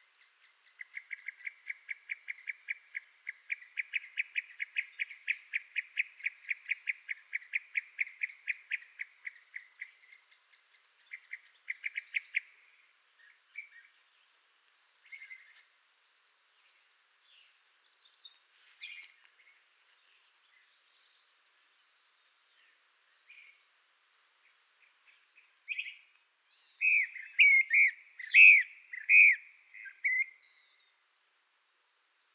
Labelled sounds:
Brown-crested Flycatcher (Myiarchus tyrannulus)
- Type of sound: call